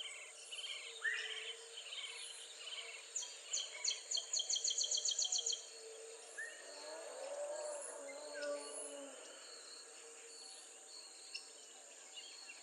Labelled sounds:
Northern Cardinal (Cardinalis cardinalis)
- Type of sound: song